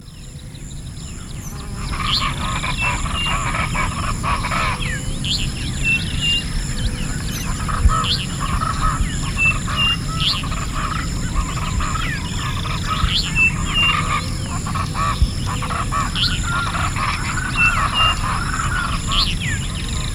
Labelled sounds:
Pied Water Tyrant (Fluvicola pica)
- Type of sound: song
- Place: Guataparo area, Carabobo, Venezuela
- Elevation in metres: 500
- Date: 1995-04-23 07:00
- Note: ID certainty 100%. (Archiv. tape 16 side B track 29 seq. A)